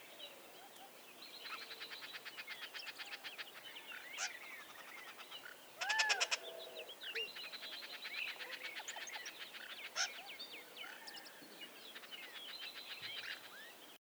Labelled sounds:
Bullock's Oriole (Icterus bullockii)
- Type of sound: rattle